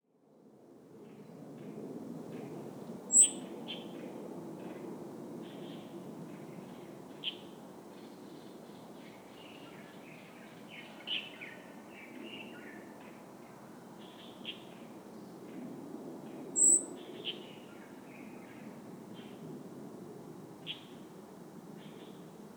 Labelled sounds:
Grey-backed Thrush (Turdus hortulorum)
- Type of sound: call
- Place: Sheshan National Forest Park, Shanghai, China
- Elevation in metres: 30
- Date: 2024-02-08 16:41